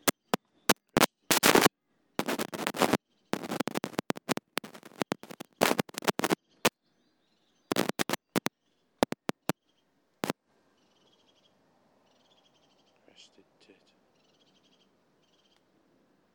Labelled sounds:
European Crested Tit (Lophophanes cristatus)
- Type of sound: alarm call